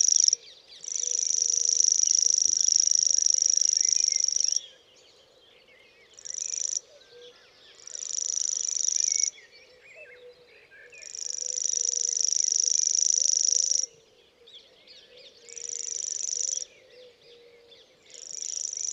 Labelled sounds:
Common Grasshopper Warbler (Locustella naevia)
- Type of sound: song